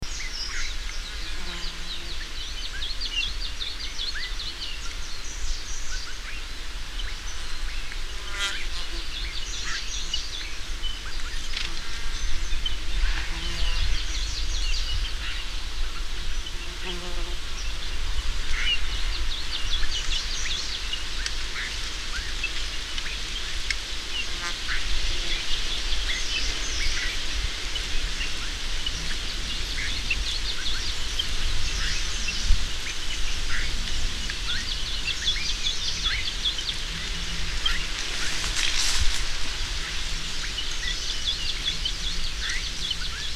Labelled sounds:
Red-headed Bullfinch (Pyrrhula erythrocephala)
- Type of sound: call
- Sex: male
- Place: Mud Hut, Chopta/Chamoli, Uttarakhand, India
- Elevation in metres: 3100
- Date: 2018-03-18 13:57
- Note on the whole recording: Two males near each other, exchanging soft feeding calls. From 1/3 into the recording onwards, listen for soft "pjeu" calls typical of Pyrrhula. Recorded from 25 m distance or so. Birds originally found on basis of same calls, but then these were quite a bit louder